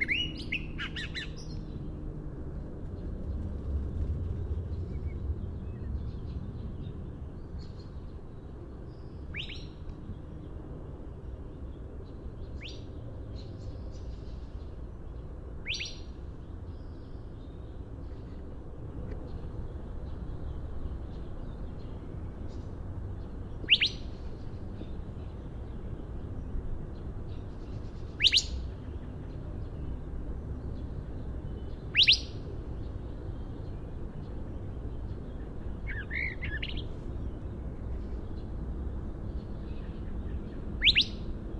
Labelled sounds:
Curve-billed Thrasher (Toxostoma curvirostre)